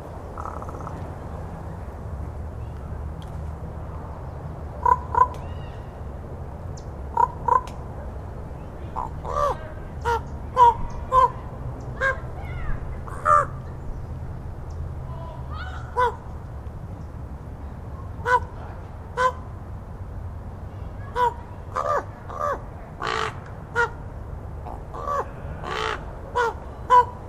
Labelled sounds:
Northern Raven (Corvus corax)
- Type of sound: call